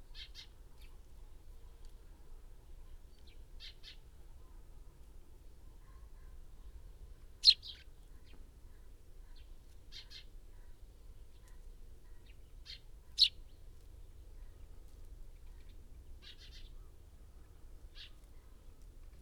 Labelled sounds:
Eurasian Tree Sparrow (Passer montanus)
- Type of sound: call